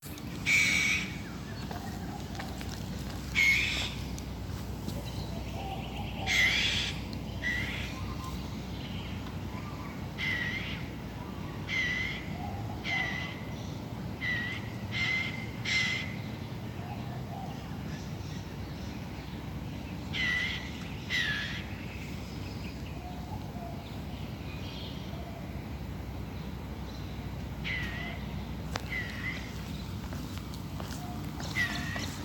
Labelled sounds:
Great Bowerbird (Chlamydera nuchalis)
- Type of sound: song
- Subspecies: nuchalis
- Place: Charles Darwin University, Darwin Municipality, Northern Territory, Australia
- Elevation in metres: 10
- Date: 2021-06-23 08:55